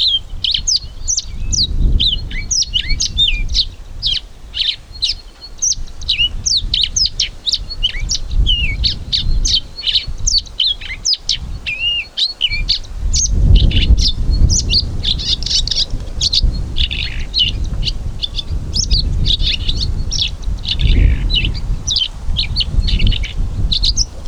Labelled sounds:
Melodious Lark (Mirafra cheniana)